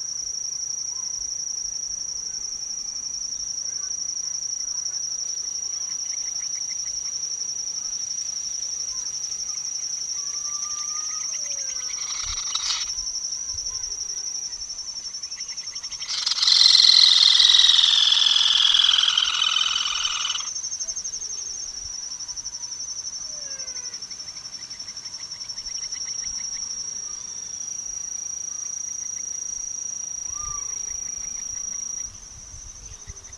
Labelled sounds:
Rufous-sided Crake (Laterallus melanophaius)
- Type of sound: song